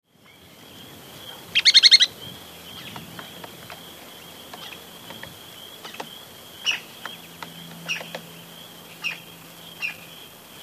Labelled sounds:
Checkered Woodpecker (Veniliornis mixtus)
- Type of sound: song
- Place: Santana do Riacho, Santana do Riacho, Minas Gerais, Brazil
- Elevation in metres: 1100
- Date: 2012-11-07 07:00